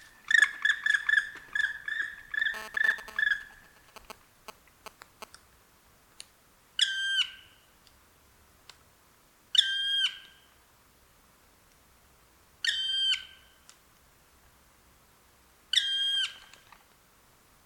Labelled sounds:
Black Woodpecker (Dryocopus martius)